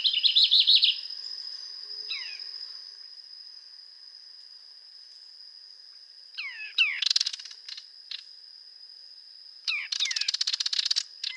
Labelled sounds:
Moustached Wren (Pheugopedius genibarbis)